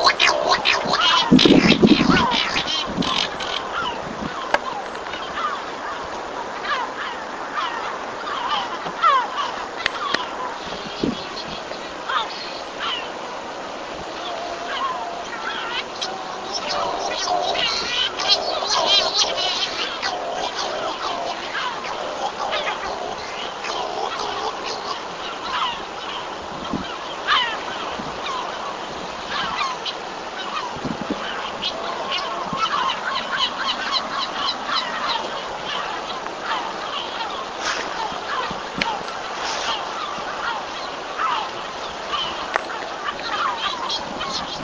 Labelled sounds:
Cory's Shearwater (Calonectris borealis)
- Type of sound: song